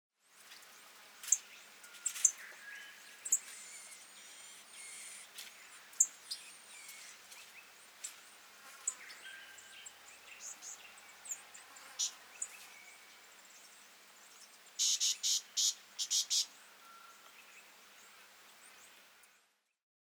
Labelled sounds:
White-browed Scrubwren (Sericornis frontalis)
- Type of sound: call
- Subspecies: frontalis
- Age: adult
- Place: Goldie, Macedon Ranges Shire, Victoria, Australia
- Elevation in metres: 550
- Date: 2019-09-18 13:30
- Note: Adult calls while forging in garden leaf litter, nestling begging calls in background at c.3.5 sec